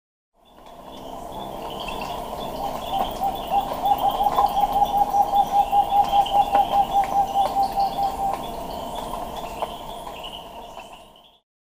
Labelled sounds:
Rufescent Screech Owl (Megascops ingens)
- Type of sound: shortsong
- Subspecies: colombianus
- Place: Esmeraldas: San Vicente Alto, Cordillera de Lachas, Cotacachi-Cayapas Ecological Reserve, Ecuador
- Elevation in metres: 1750